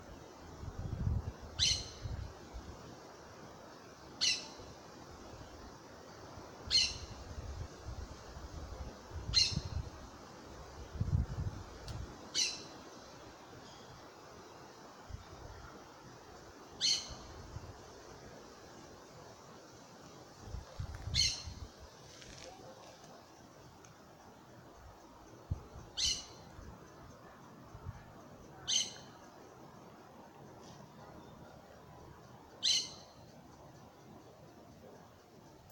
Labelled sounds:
Orange-chinned Parakeet (Brotogeris jugularis)
- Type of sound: call
- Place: El Valle de Antón, Coclé Province, Panama
- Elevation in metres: 600
- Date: 2021-02-16 07:02
- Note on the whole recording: This repeated call (not mixed with other calls) I've heard only by this species when the bird is caged or is alone near the top of a tree. It appears to me that wild birds call this way to alert other parakeets that they are looking for them. Usually they call this way for a minute or for many minutes (like this one that called for about 10 minutes) until they zip away noisily join other parakeets. I've seen this take place with wild birds about a dozen times, and I've heard dozens of individual cages Orange-chinned Parakeets repeartedly make this call. I've never heard a wild bird in a group call this way repeatedly; they may make this call mixed with other chatter